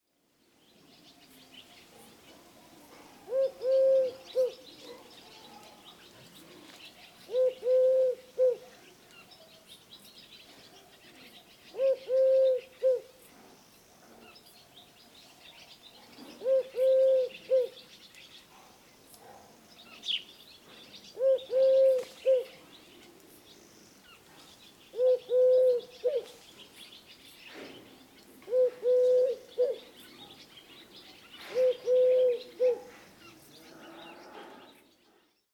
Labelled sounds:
Eurasian Collared Dove (Streptopelia decaocto)
- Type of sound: song
- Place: Gmina Krzemieniewo (near Bojanice), leszczyński, Wielkopolskie, Poland
- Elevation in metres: 100
- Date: 2021-08-05 08:55
- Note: Old small orchard at the edge of the village. Probably male. Bird singing from a tree. Pigs in the background. Recorder Zoom H5 + Sennheiser MKE 600